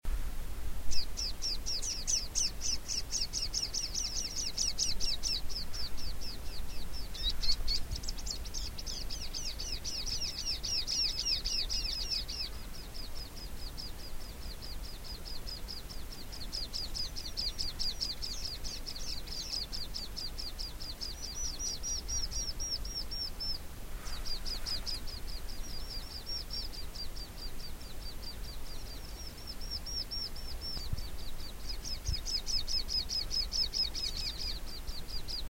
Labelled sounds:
Rufous-eared Warbler (Malcorus pectoralis)
- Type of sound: call
- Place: Aberdeen Plain (near Kendrew), Western District, Eastern Cape, South Africa
- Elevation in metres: 650
- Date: 2016-02-01 07:30